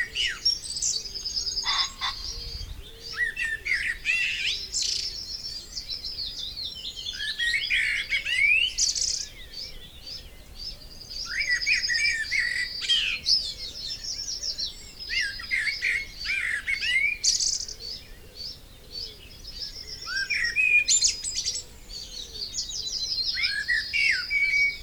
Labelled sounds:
Willow Warbler (Phylloscopus trochilus)